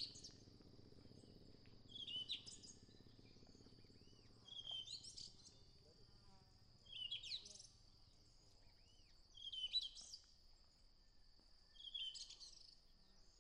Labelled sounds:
Glossy-black Thrush (Turdus serranus)
- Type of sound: song